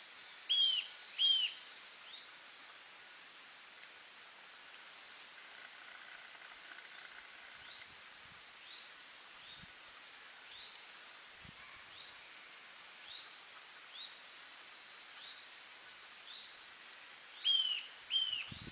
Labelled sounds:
Grey-capped Tyrannulet (Phyllomyias griseocapilla)
- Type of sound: song
- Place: Rio dos Cedros, Santa Catarina, Brazil
- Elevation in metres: 800
- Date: 2012-02-24 10:00